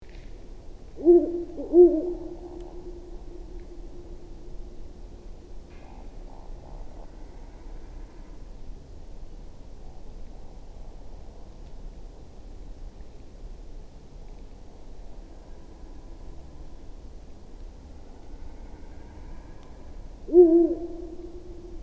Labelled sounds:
Ural Owl (Strix uralensis)
- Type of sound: song
- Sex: male
- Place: Sweden
- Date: 1900-01-07 03:22
- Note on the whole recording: Member of the recording set Baltasars berguvsrevir